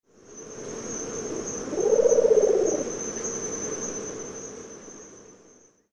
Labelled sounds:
Pacific Imperial Pigeon (Ducula pacifica)
- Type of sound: call, song
- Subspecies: pacifica
- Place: Avatiu Valley, Avarua, Rarotonga, Cook Islands, New Zealand
- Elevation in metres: 200
- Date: 2012-08-01 16:16